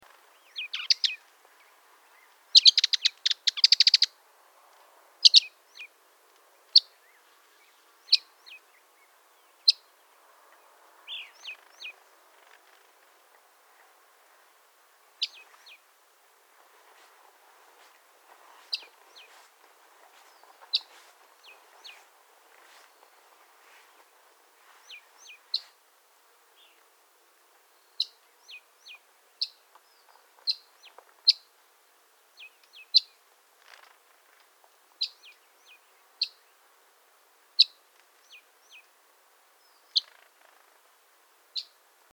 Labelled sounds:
Great Spinetail (Synallaxis hypochondriaca)
- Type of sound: call
- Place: NW of San Marcos, Cajamarca, Peru
- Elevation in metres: 2500
- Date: 2010-01-15 13:40